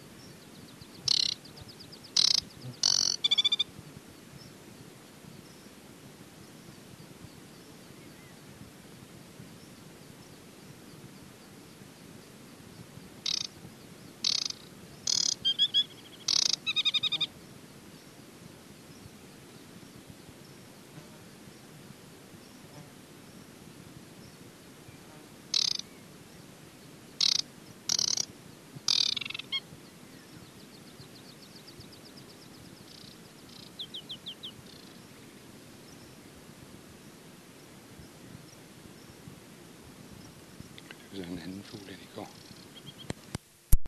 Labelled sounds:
Aquatic Warbler (Acrocephalus paludicola)
- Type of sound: song